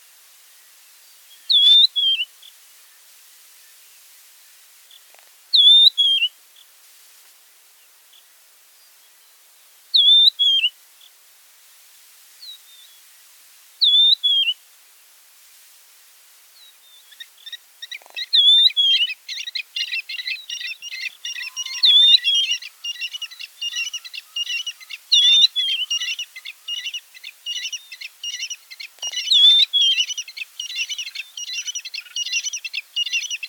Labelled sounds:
Rufous-naped Lark (Mirafra africana)
- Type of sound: song